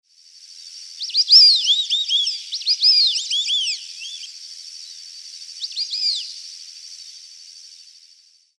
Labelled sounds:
White-faced Whistling Duck (Dendrocygna viduata)
- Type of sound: call
- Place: Saladillo, Buenos Aires, Argentina
- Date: 2006-02-12